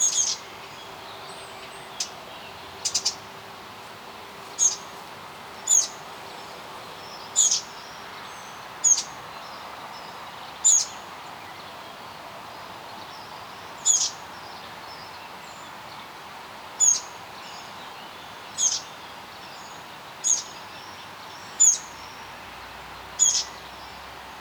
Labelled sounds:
Eurasian Blackcap (Sylvia atricapilla)
- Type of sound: begging call